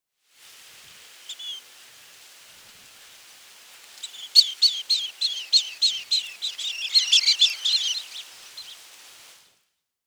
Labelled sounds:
Fulvous Babbler (Argya fulva)
- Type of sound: call
- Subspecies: maroccana
- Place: Oued Jenna, Western Sahara, Morocco
- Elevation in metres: 279
- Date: 2014-03-05 10:00